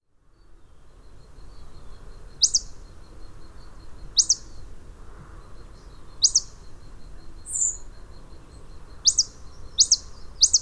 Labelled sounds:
Bridled Sparrow (Peucaea mystacalis)
- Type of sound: song
- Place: San Jerónimo Tlacochahuaya, Oaxaca, Mexico
- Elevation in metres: 1600
- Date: 2019-08-11 09:00
- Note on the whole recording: Bird singing among the shrubs in Dainzú archeological site. Equipment: Ornitronik Parabolic Microphone 23" and Tascam DR-40. Normalized recording